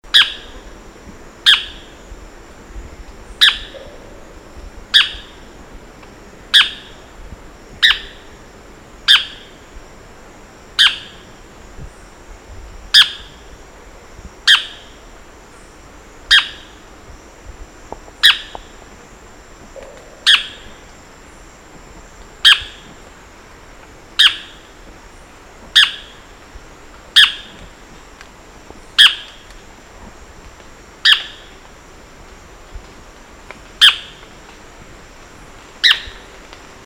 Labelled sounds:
Eastern Woodhaunter (Automolus subulatus)
- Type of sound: call
- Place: Chupinguaia, Rondônia, Brazil
- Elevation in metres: 340
- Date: 2014-03-17 08:30